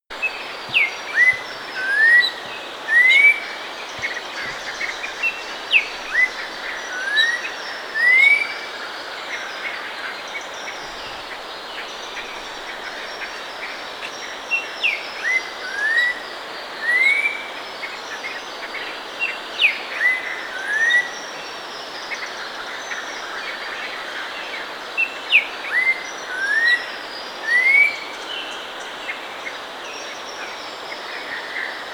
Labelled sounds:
Tanzanian Illadopsis (Illadopsis distans)
- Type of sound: call, song
- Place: Mafuta_to_Ubiri_Village_muddy_forest_road_artifical_halfway_point_South_Ukingu_(aka_Nguru)_Tanzania_(600-740m), Tanzania
- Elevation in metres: 650
- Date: 2021-09-06 06:31
- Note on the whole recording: Same as XC736668